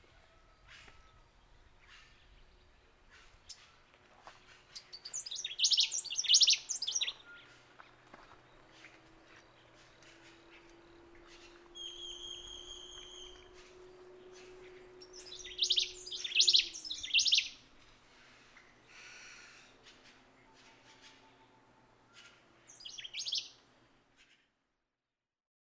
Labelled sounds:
Cabanis's Wren (Cantorchilus modestus)
- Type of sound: song